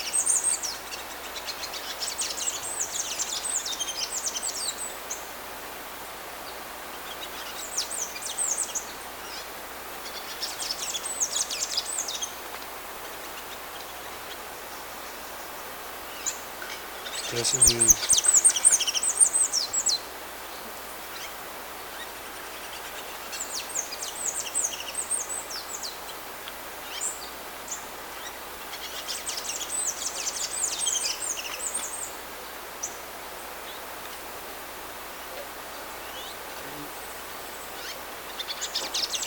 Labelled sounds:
Palm Tanager (Thraupis palmarum)
- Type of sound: song